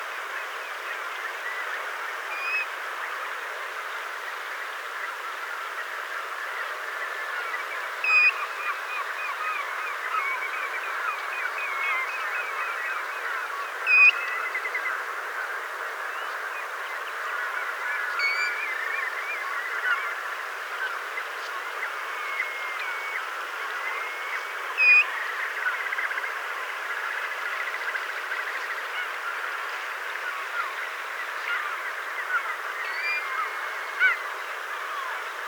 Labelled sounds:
European Golden Plover (Pluvialis apricaria)
- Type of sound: song
- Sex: male
- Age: adult
- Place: Slettnes wetland, Karlsøy, Troms, Norway
- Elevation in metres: 20
- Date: 2019-05-19 06:00
- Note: Telinga stereo